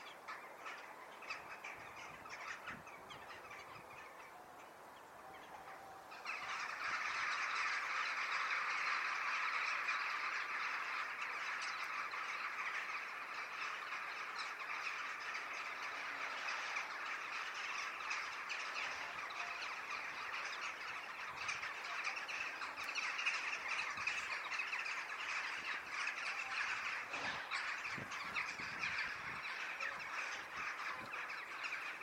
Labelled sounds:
Western Jackdaw (Coloeus monedula)